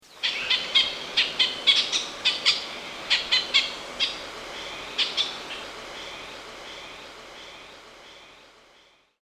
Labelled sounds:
Ochraceous Bulbul (Alophoixus ochraceus)
- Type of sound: call
- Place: Seima Biodiversity Conservation Area, Cambodia
- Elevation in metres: 400